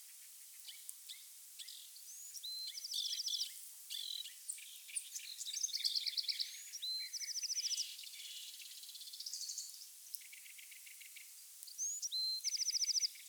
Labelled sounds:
Northern Mockingbird (Mimus polyglottos)
- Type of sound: song
- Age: adult
- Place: Carson River Park (near Carson City), Nevada, United States
- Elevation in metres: 1400
- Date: 2023-05-11 09:30
- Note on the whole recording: mimicry included sierra tree frog and a fantastic pinyon jay. among many others. digital type sound-possible back-up alarm mimicry didnt make the recording unfortunately